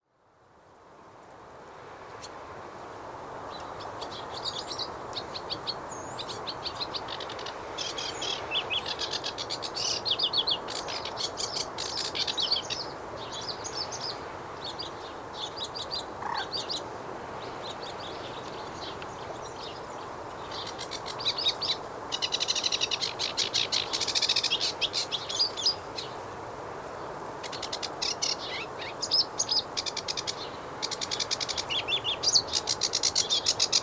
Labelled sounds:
Sedge Warbler (Acrocephalus schoenobaenus)
- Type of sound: song
- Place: Sentina Natural Regional Reserve, San Benedetto del Tronto, AP, Italy
- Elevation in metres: 0
- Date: 2023-04-01 08:30
- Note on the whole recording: Singing from the reed bed